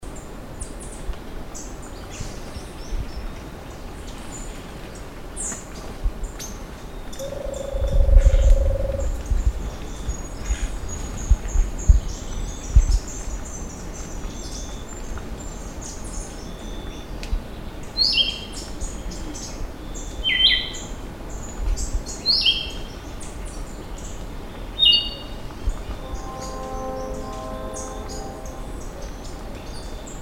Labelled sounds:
Red-headed Barbet (Eubucco bourcierii)
- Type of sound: song
- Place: Farallon de Cali (Pichinde), Colombia
- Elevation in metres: 2100
- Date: 2008-09-20 08:00